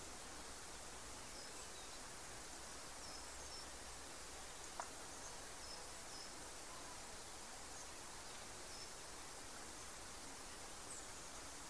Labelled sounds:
Coal Tit (Periparus ater)